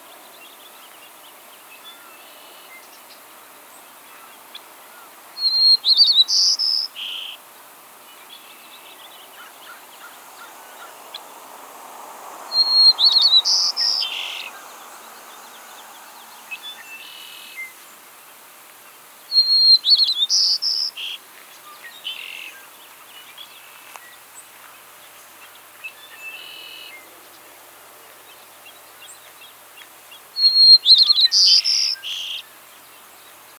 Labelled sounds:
White-crowned Sparrow (Zonotrichia leucophrys)
- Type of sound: song